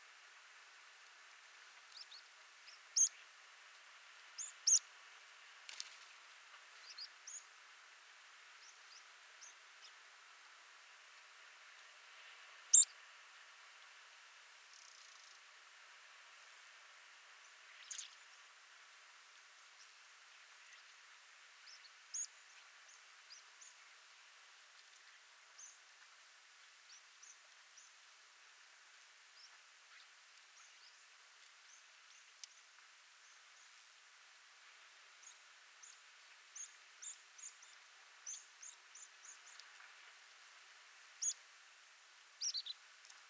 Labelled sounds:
European Rock Pipit (Anthus petrosus)